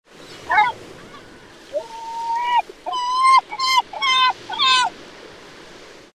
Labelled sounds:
Great Black-backed Gull (Larus marinus)
- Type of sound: alarm call, flight call
- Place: Gmina Stegna (near Jantar), Nowy Dwór Gdański County, Pomeranian Voivodeship, Poland
- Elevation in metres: 0
- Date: 2015-09-20 10:00
- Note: Immature bird - domination display with head up and wing spread in food competing